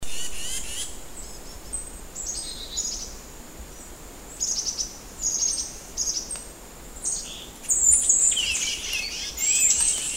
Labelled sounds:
Tufted Titmouse (Baeolophus bicolor)
- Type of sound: alarm call, call
- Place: Grassy Gap, Cherokee National Forest, Tennessee, United States
- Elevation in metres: 1100
- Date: 2010-08-08
- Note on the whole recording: About 100 birds moving in a large flock possibly agitated by a raptor but none seen, or possibly foraging